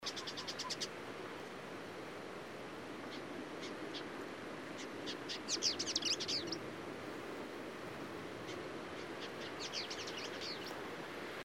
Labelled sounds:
Wilson's Indigobird (Vidua wilsoni)
- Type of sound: song
- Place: Lemouroudugou lake, Cascades, Burkina Faso
- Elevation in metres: 280
- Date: 2012-12-15 09:30